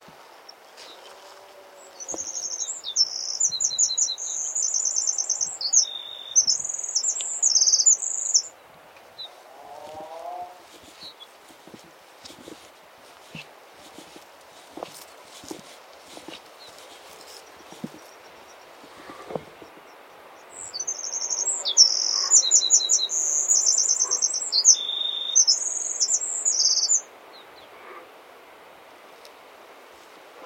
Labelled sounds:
Pacific Wren (Troglodytes pacificus)
- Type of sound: Song
- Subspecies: alascensis
- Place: St. Paul Island, Alaska, United States
- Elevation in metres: 15
- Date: 2012-06-23 9:16